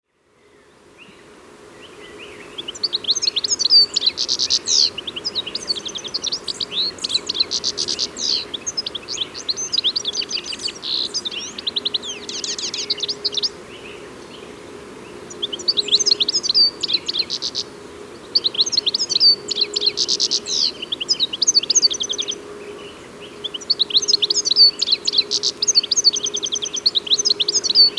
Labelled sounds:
European Goldfinch (Carduelis carduelis)
- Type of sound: song
- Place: Don, Devonport City Council, Tasmania, Australia
- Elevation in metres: 0
- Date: 2019-10-18 08:30